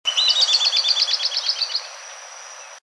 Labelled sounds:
Southern Beardless Tyrannulet (Camptostoma obsoletum)
- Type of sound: call
- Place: Estação Veracel, Porto Seguro, Bahia, Brazil
- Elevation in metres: 80
- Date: 2004-09-13 00:00